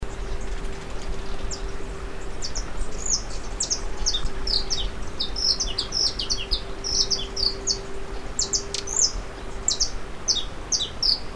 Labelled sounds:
Saffron Finch (Sicalis flaveola)
- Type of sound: song
- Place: Pichincha: Conjunto Los Agaves, Tumbaco, Ecuador
- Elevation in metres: 2367
- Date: 2019-09-18 10:00